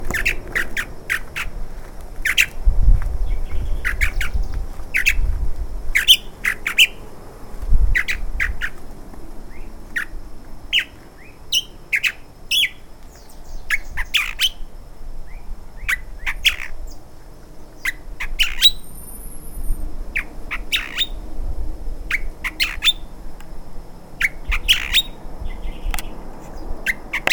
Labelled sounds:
Galapagos Mockingbird (Mimus parvulus)
- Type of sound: song
- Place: Los Gemelos, Islas Galápagos, Ecuador
- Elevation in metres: 600
- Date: 2018-11-08 16:18